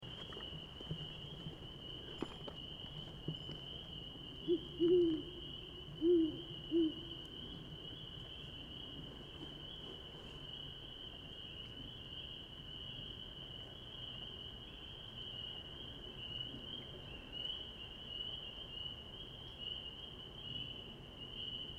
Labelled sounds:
Great Horned Owl (Bubo virginianus)
- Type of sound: song
- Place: Pelee Shuttle Stop (near Leamington), Essex County, Ontario, Canada
- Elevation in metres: 180
- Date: 2019-05-17 22:00